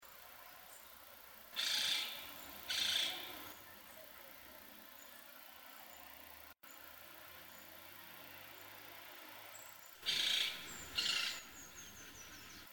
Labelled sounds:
Red-crowned Woodpecker (Melanerpes rubricapillus)
- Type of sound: subsong
- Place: Fusagasugá, Cundinamarca, Barrio Manila, Colombia
- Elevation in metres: 1700
- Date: 2021-01-02 09:02